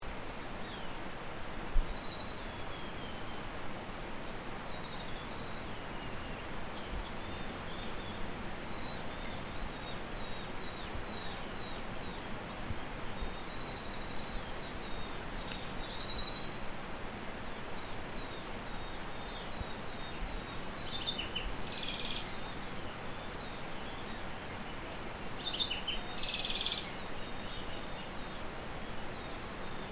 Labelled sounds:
Cinnamon Becard (Pachyramphus cinnamomeus)
- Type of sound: call, song
- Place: Liborina, Antioquia, Colombia
- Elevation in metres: 440
- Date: 2017-06-19 10:00